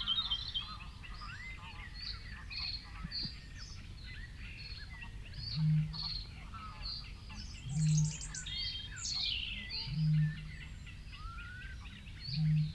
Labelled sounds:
Eurasian Bittern (Botaurus stellaris)
- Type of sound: song